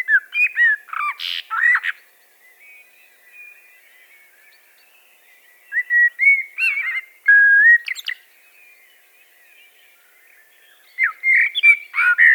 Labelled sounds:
Common Blackbird (Turdus merula)